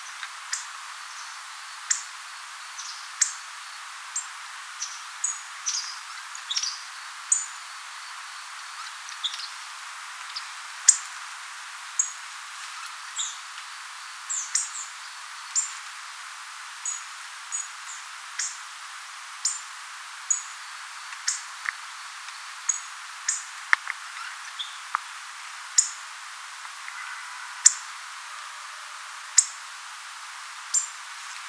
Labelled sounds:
Hawfinch (Coccothraustes coccothraustes)
- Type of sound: song
- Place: Rechka Mishiha village at Baikal Ringing Station, Tankhoy, Irkutsk, Russian Federation
- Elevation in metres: 461
- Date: 2018-05-26 06:36
- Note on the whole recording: Volume increase and high pass using Audacity. Male in sub-song. Also, have cut away noise